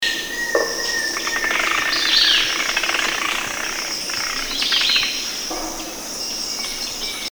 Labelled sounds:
Black-girdled Barbet (Capito dayi)
- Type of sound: canto
- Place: Abunã - Transecto 10 - MD, Porto Velho-RO, Rondônia, Brazil
- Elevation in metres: 105
- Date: 2015-11-08 06:45